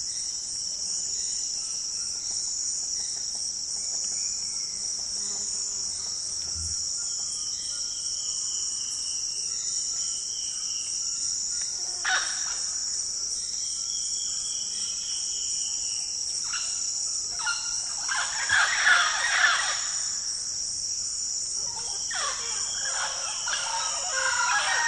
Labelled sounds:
Southern Mealy Amazon (Amazona farinosa)